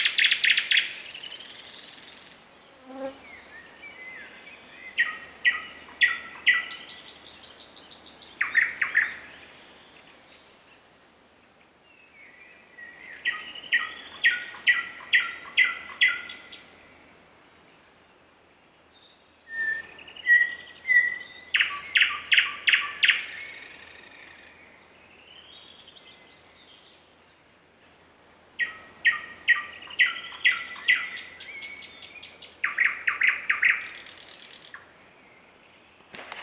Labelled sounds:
Thrush Nightingale (Luscinia luscinia)
- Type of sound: song